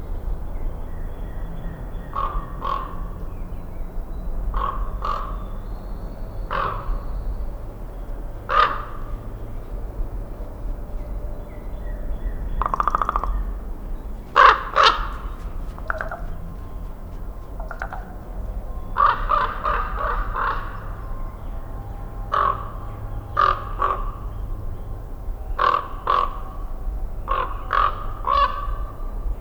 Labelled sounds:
Northern Raven (Corvus corax)
- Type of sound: call
- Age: adult
- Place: George Washington NF, Indian Grave Ridge, Area, Page County, Virginia, United States
- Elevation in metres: 260
- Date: 2024-03-14 10:56